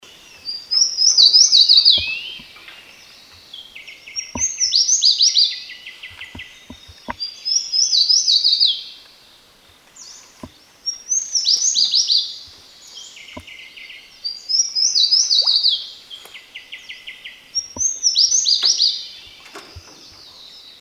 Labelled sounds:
Limestone Leaf Warbler (Phylloscopus calciatilis)
- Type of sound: song
- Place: Ba Be National Park, Ba Be District, Bac Kan province, Vietnam
- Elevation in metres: 260
- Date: 2013-04-13 07:30